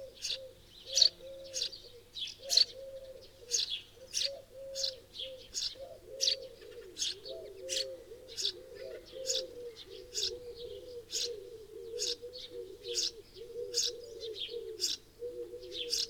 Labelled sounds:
Eurasian Tree Sparrow (Passer montanus)
- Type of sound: call